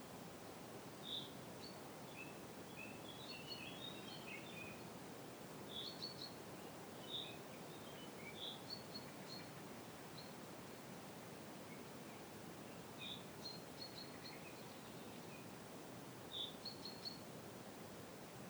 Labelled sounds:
Common Chaffinch (Fringilla coelebs)